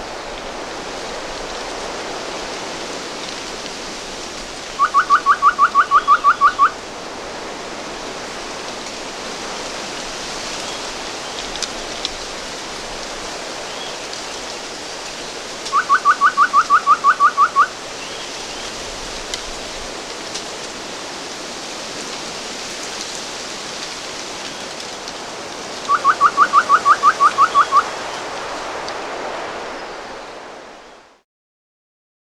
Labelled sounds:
Slender-billed Scimitar Babbler (Pomatorhinus superciliaris)
- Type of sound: song